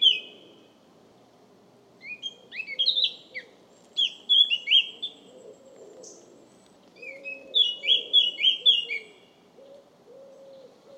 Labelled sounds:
Eurasian Blackcap (Sylvia atricapilla)
- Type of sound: song